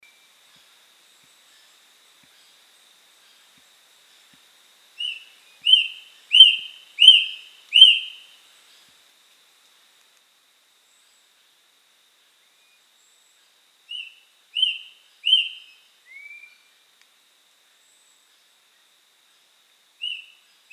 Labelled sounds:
Rusty-breasted Cuckoo (Cacomantis sepulcralis)
- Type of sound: song
- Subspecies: virescens
- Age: adult
- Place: Wolo, Kolaka Regency, South East Sulawesi, Indonesia
- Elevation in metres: 1900
- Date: 2018-09-18 08:04